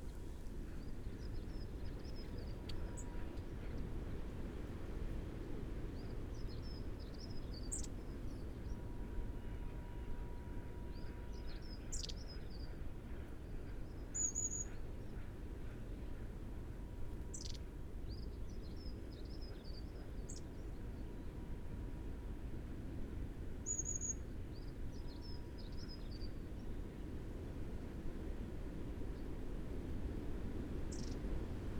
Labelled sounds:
Long-tailed Tit (Aegithalos caudatus)
- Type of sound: call